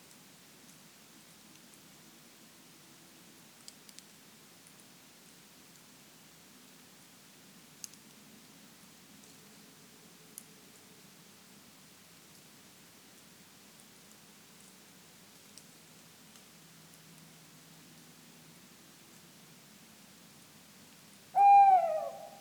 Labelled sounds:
Tawny Owl (Strix aluco)
- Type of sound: song